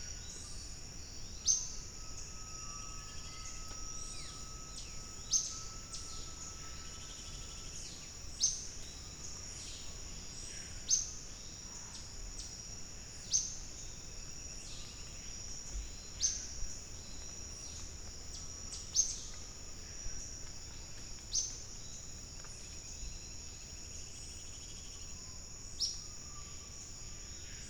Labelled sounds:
Plain Xenops (Xenops minutus)
- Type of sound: call